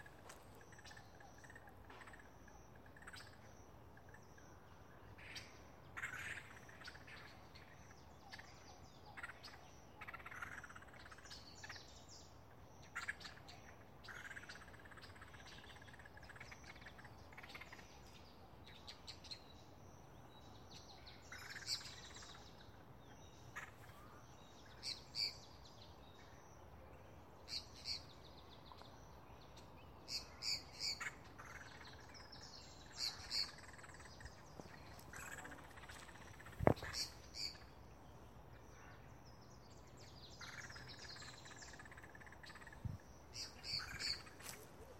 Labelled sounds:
White-headed Barbet (Lybius leucocephalus)
- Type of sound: call
- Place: Nairobi, Nairobi County, Kenya
- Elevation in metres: 1800
- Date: 2017-04-15 09:30
- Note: It was more than one bird in the canopy of a tree. I saw them later but could not identify them as they were so far away and they flew off before I could study them